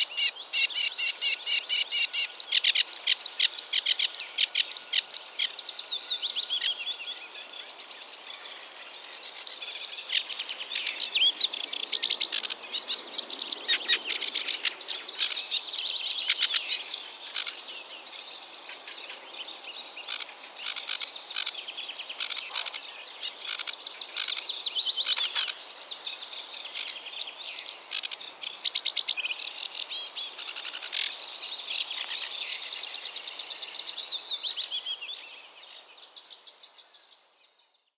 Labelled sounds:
Sedge Warbler (Acrocephalus schoenobaenus)
- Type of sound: song